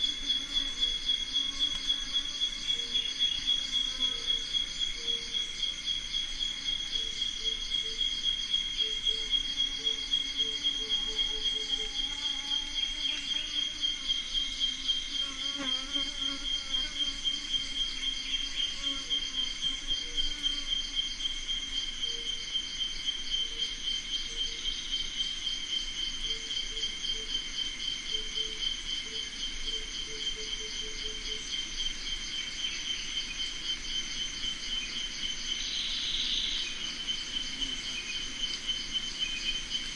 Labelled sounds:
Olive-green Camaroptera (Camaroptera chloronota)
- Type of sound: song